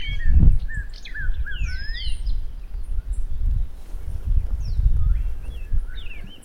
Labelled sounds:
Watkins's Antpitta (Grallaria watkinsi)
- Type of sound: song
- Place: Via Achima/Los Corrales, near Reserva Jorupe (upper part), Macara, Loja, Ecuador
- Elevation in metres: 1000
- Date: 2020-02-07 17:23